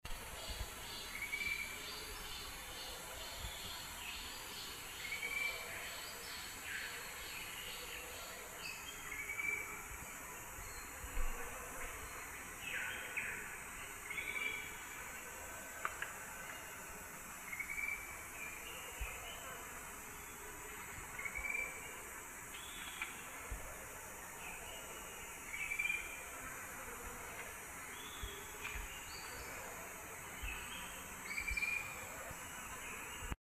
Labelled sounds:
Zimmer's Tody-Tyrant (Hemitriccus minimus)
- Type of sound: song
- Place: Garimpinho, Araguaína, TO, Brazil
- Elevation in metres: 190
- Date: 2013-11-28 08:00